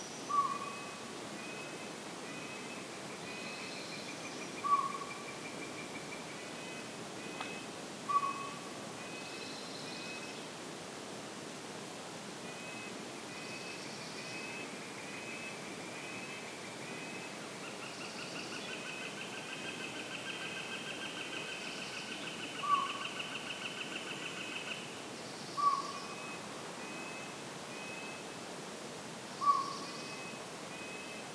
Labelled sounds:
Northern Pygmy Owl (Glaucidium californicum)
- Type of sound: call